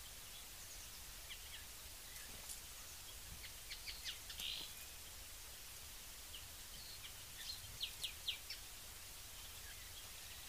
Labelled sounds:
Common Linnet (Linaria cannabina)